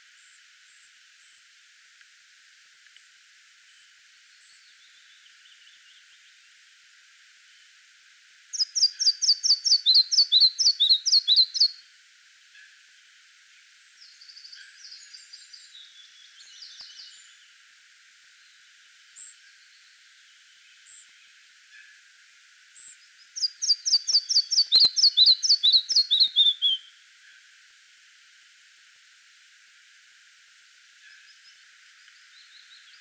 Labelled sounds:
Red-breasted Flycatcher (Ficedula parva)